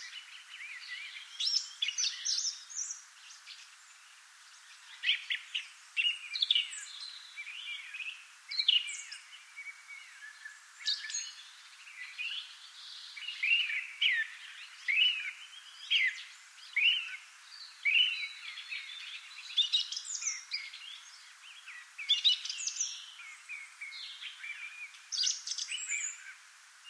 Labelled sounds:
Song Thrush (Turdus philomelos)
- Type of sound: song